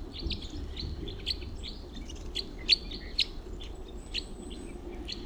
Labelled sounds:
Red Crossbill (Loxia curvirostra)
- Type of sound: flight call
- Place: Arrondissement d'Argentan (near Champsecret), Orne, Normandy, France
- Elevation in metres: 260
- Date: 2023-12-08 11:53